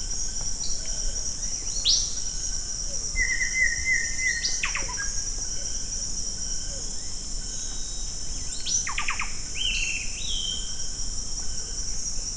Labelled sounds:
Lawrence's Thrush (Turdus lawrencii)
- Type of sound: song